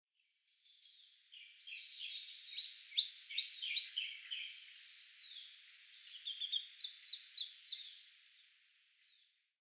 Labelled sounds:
Yellow-throated Woodland Warbler (Phylloscopus ruficapilla)
- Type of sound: song
- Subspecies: voelckeri
- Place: Hessequa Local Municipality (near Barrydale), Overberg District Municipality, Western Cape, South Africa
- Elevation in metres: 400
- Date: 2022-12-05 07:33